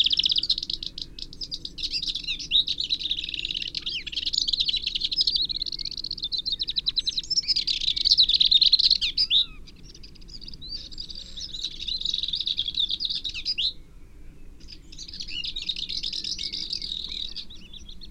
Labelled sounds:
Marmora's Warbler (Curruca sarda)